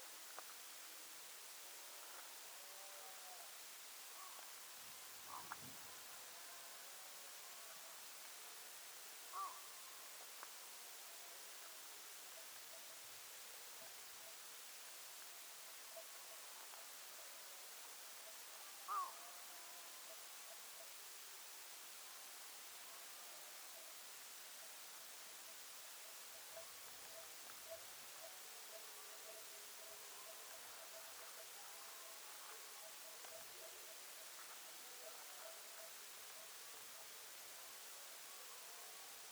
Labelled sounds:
Eurasian Bittern (Botaurus stellaris)
- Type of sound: nocturnal flight call